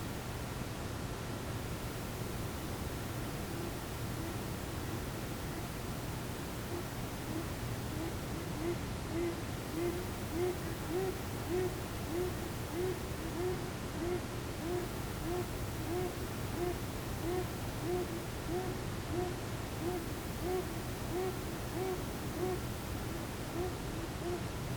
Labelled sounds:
Mallard (Anas platyrhynchos)
- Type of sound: call
- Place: Presly, Cher, Centre-Val de Loire, France
- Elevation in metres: 200
- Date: 2021-04-18 02:30
- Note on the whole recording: Hello, An idea ?